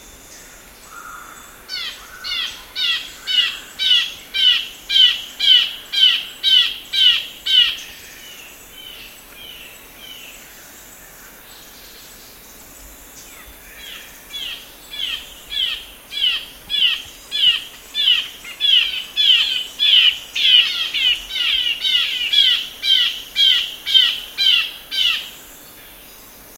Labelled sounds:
Ashy-headed Babbler (Pellorneum cinereiceps)
- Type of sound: song